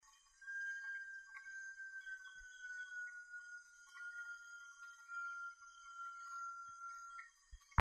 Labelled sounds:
White-winged Potoo (Nyctibius leucopterus)
- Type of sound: song
- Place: Iranduba, State of Amazonas, Brazil
- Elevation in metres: 50
- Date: 2018-10-20 05:30